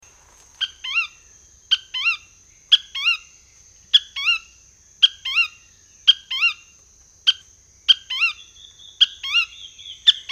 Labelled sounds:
Ruddy Spinetail (Synallaxis rutilans)
- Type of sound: song
- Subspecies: caquetensis
- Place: Yasuní Research Station, Parque Nacional Yasuní, Orellana, Ecuador
- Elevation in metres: 250
- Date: 2010-08-22 06:30